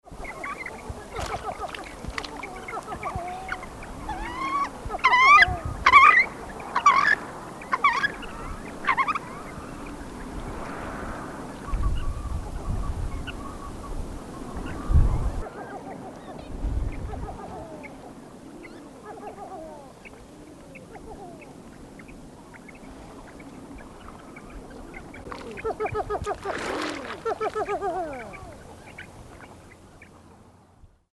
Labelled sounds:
Giant Coot (Fulica gigantea)
- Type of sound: song
- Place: Lago Chungara, PN Lauca, XV Region, Chile
- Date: 2001-07-30